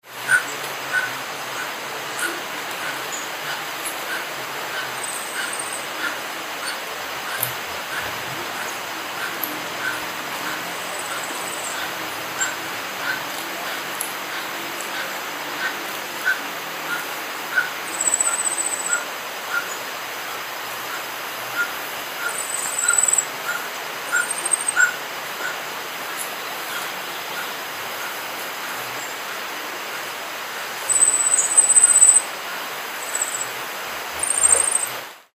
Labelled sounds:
Yellow-faced Grassquit (Tiaris olivaceus)
- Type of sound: call
- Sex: male
- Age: adult
- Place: El Eden del Combeima, Ibagué, Tolima, Colombia
- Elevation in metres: 1600
- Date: 2022-11-19 08:47